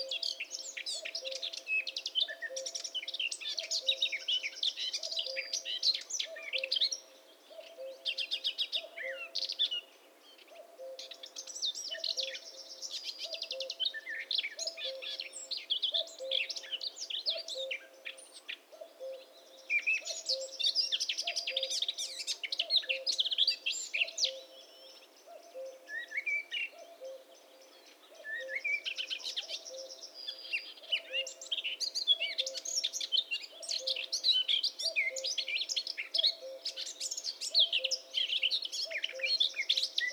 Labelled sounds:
Eurasian Blackcap (Sylvia atricapilla)
- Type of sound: song